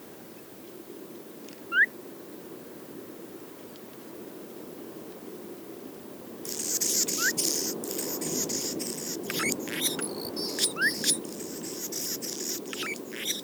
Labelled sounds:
Anna's Hummingbird (Calypte anna)
- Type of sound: song